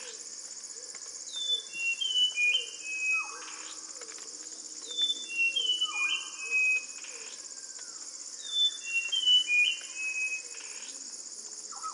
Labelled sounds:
Rusty Mouse-warbler (Origma murina)
- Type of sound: song